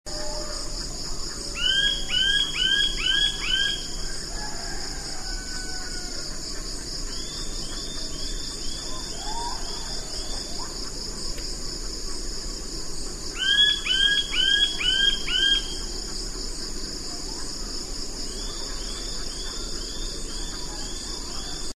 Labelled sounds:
Rufous Woodpecker (Micropternus brachyurus)
- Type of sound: call
- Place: Sukadana, West Kalimantan, Borneo, Indonesia
- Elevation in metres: 30
- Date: 2000-03-11
- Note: Two birds calling at each other